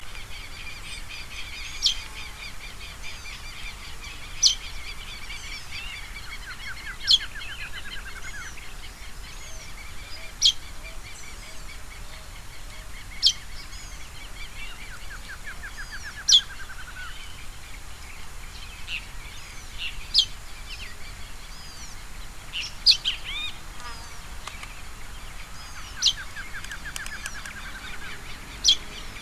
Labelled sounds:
White-throated Seedeater (Sporophila albogularis)
- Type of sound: call
- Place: Petrolina area, Pernambuco, Brazil
- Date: 2004-01-27 07:30
- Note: ID certainty 100%. (Archiv. tape 302 side B track 30 seq. A)